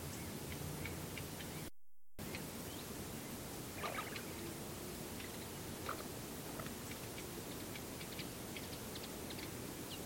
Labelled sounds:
Tufted Duck (Aythya fuligula)
- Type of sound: song